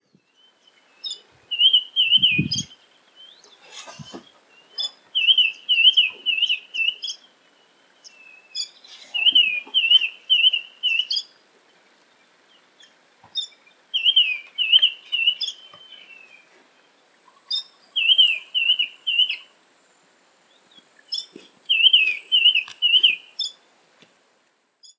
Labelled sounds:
White-browed Scrub Robin (Cercotrichas leucophrys)
- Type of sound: call
- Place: Kruger Park (near Kruger National Park), Mopani, Limpopo, South Africa
- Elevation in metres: 280
- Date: 2017-10-03 13:28